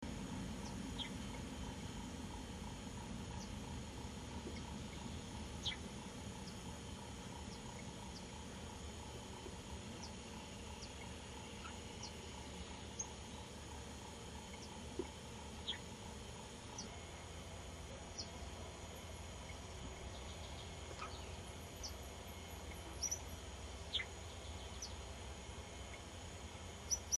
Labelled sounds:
Screaming Cowbird (Molothrus rufoaxillaris)
- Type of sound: call
- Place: Minas, Uruguay
- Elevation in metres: 00
- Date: 2006-10-07 11:30